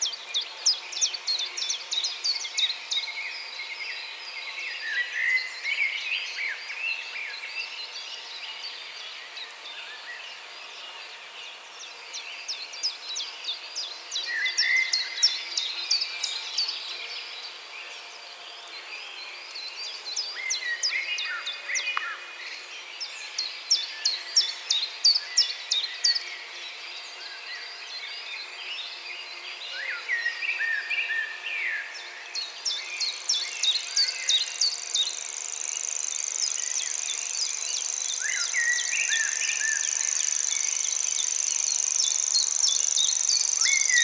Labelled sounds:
Common Grasshopper Warbler (Locustella naevia)
- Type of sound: song